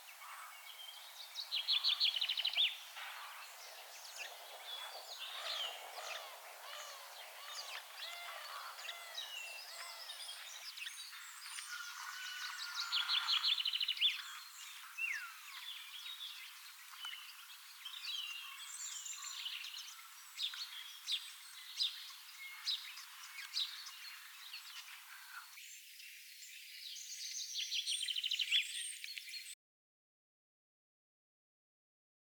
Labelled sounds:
Common Chaffinch (Fringilla coelebs)
- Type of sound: song
- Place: Arrondissement de Fougères-Vitré (near Champeaux), Ille-et-Vilaine, Brittany, France
- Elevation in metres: 60
- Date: 2023-02-18 13:00